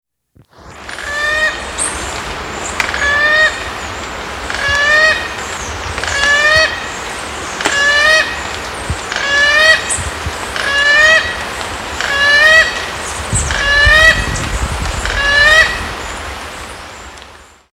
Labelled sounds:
Black-billed Mountain Toucan (Andigena nigrirostris)
- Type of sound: call
- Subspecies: spilorhynchus
- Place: Guacamayos Ridge, Napo, Ecuador
- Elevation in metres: 2200
- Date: 2000-11-19 10:30